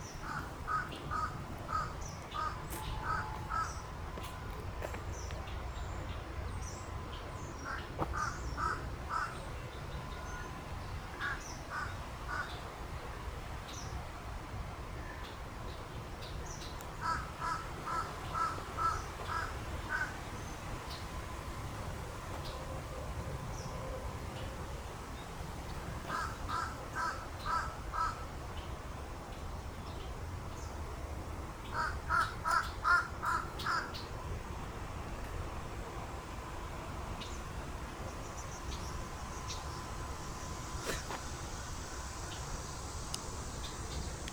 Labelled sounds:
Fish Crow (Corvus ossifragus)
- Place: New Haven, New Haven County, Connecticut, United States
- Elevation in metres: 0
- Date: 2021-08-02 08:30